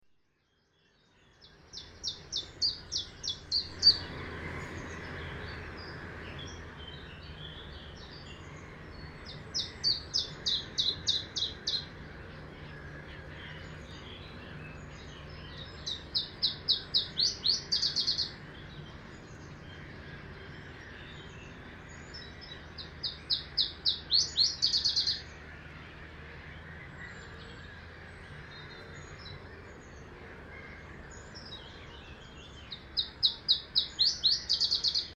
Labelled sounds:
Iberian Chiffchaff (Phylloscopus ibericus)
- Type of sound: song
- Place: Great Britain (near London), Greater London, England, United Kingdom
- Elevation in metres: 10
- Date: 2020-05-06 09:25